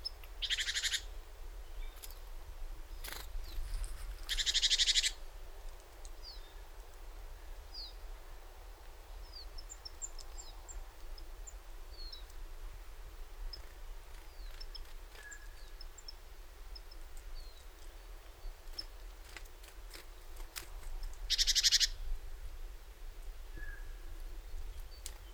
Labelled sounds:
Great Tit (Parus major)